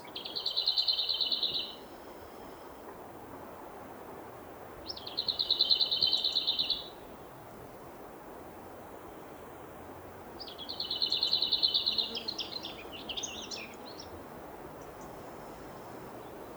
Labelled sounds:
Lesser Whitethroat (Curruca curruca)
- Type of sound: song